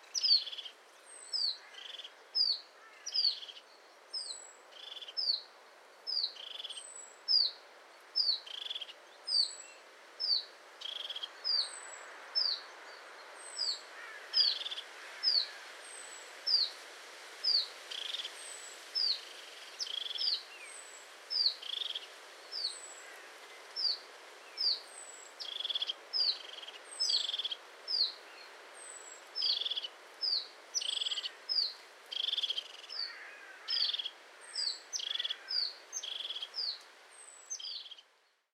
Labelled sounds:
European Crested Tit (Lophophanes cristatus)
- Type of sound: call